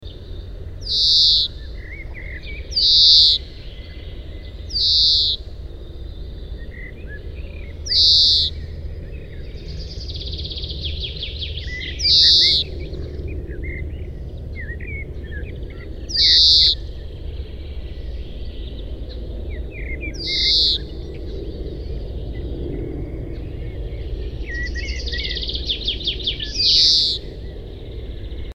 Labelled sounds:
European Greenfinch (Chloris chloris)
- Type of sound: call
- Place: Årike fyris (near Uppsala), Uppsala, Uppsala län, Sweden
- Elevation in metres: 0
- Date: 2019-06-01 07:10
- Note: In tree canopy 40 m away